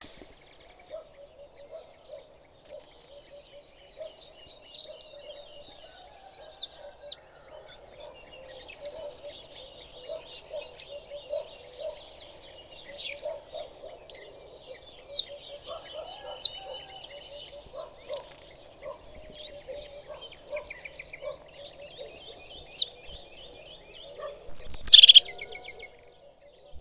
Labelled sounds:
European Crested Tit (Lophophanes cristatus)
- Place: El Condado (near Navahermosa), Huelva, Andalucía, Spain
- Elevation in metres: 220
- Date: 2023-04-09 08:29